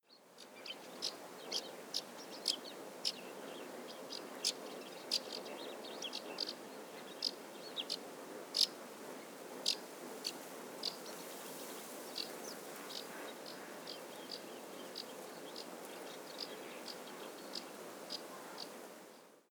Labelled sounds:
Rock Martin (Ptyonoprogne fuligula)
- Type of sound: flight call
- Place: 10000 Flamingo Lodge, Ethiopia
- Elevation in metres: 1600
- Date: 2018-10-26 16:00
- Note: On a breeding site. High-pass filtered (500Hz, 6dB)